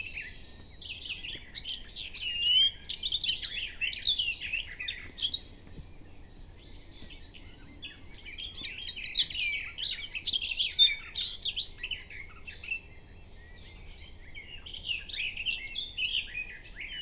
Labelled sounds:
Blyth's Reed Warbler (Acrocephalus dumetorum)
- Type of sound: song
- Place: Trögden, Uppsala län, Sweden
- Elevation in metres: 10
- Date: 2021-07-04 02:45